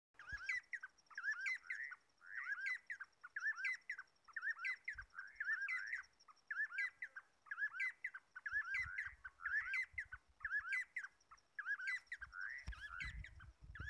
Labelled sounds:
D'Arnaud's Barbet (Trachyphonus darnaudii)
- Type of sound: song
- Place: kilima safari camp, amboseli, Kenya
- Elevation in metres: 1100
- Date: 2017-03-25
- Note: the song was recorded using an oppoAf33,a bird was seen singing from top of a bush